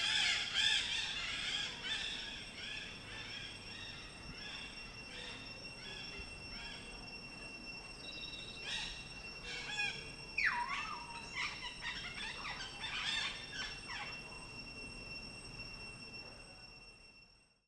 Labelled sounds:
Red-breasted Parakeet (Psittacula alexandri)